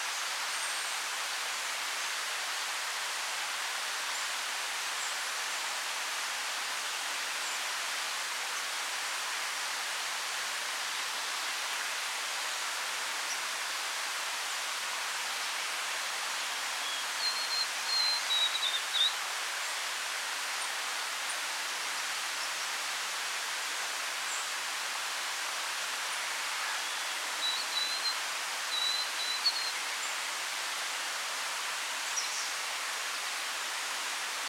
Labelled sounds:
White-throated Sparrow (Zonotrichia albicollis)